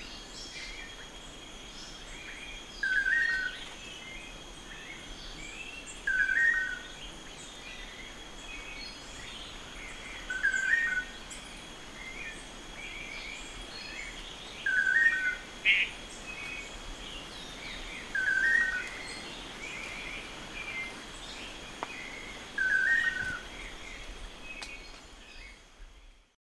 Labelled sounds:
Long-tailed Manakin (Chiroxiphia linearis)
- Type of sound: song